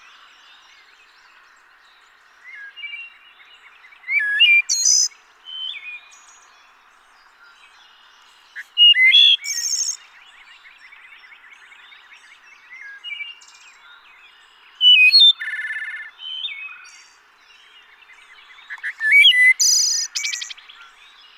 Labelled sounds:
Wood Thrush (Hylocichla mustelina)
- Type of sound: song